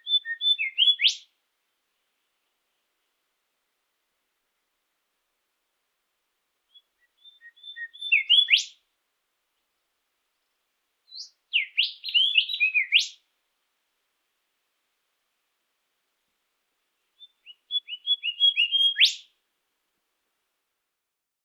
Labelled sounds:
Australian Golden Whistler (Pachycephala pectoralis)
- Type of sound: song